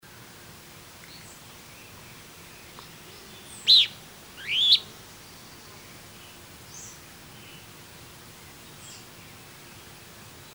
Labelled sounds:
Pacific Elaenia (Myiopagis subplacens)
- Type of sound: call
- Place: Azuay: upper Yunguilla Valley, Ecuador
- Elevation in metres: 1650
- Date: 2008-03-06 09:00